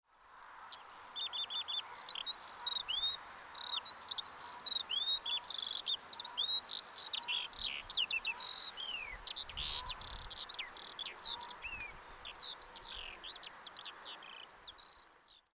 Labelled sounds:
Eurasian Skylark (Alauda arvensis)
- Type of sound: song
- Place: Hessenpoort, Zwolle, Overijssel, Netherlands
- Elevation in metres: 0
- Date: 2012-04-08 08:50